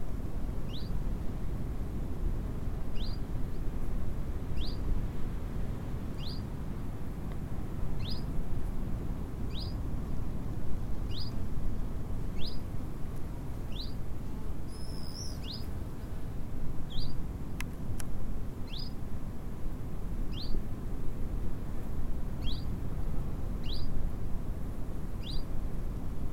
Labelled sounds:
Canary Islands Chiffchaff (Phylloscopus canariensis)
- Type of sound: call
- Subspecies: canariensis
- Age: adult
- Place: Coast of Bajamar (La Laguna), Tenerife, Canary Islands, Spain
- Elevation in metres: 60
- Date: 2020-06-25 18:30
- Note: The bird was calling very close to my position, inside a tamarisk (Tamarix sp.) tree. There is a background sound of the sea